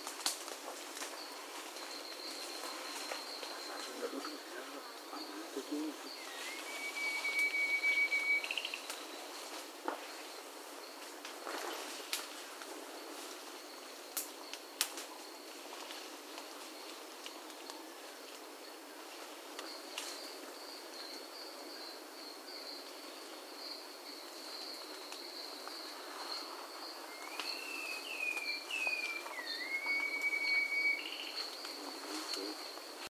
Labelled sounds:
Forest Rock Thrush (Monticola sharpei)
- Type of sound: song